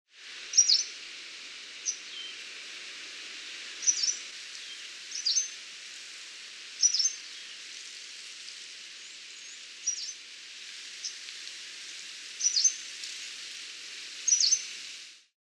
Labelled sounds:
White-tailed Blue Flycatcher (Elminia albicauda)
- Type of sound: call, song, song and call
- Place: Mutinondo Wilderness area, Northern Province, Zambia
- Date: 2016-09-12 10:15